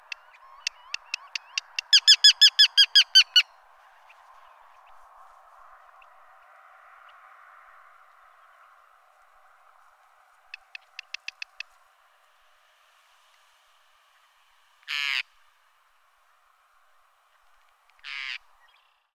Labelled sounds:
Forster's Tern (Sterna forsteri)
- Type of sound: call
- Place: Freezeout Lake WMA, Fairfield, Montana, United States
- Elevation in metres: 1645
- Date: 2008-06-23 16:47
- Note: All calls were made in flight. The louder calls were aimed directly at the recordist, though I was standing on a busy public highway. Road noise filtered out